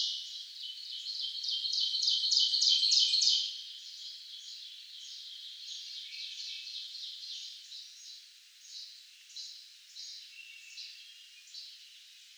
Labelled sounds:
Ovenbird (Seiurus aurocapilla)
- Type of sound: song